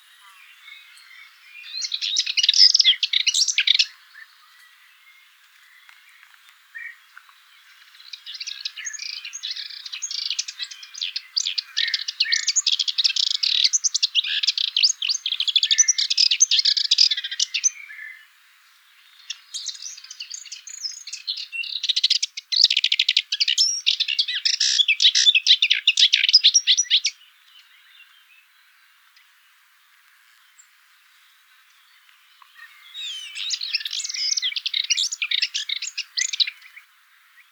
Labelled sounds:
Eastern Subalpine Warbler (Curruca cantillans)
- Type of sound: song
- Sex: male
- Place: Scansano, Provincia di Grosseto, Toscana, Italy
- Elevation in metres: 120
- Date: 2011-06-02 11:00